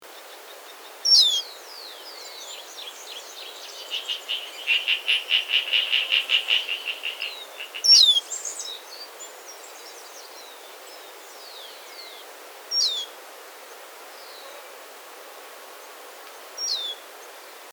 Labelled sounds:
Lesser Goldfinch (Spinus psaltria)
- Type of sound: call
- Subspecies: colombianus
- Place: RNA Hormiguero de Torcoroma, Ocaña, Norte de Santander, Colombia
- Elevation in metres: 1600
- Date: 2008-08-03 08:40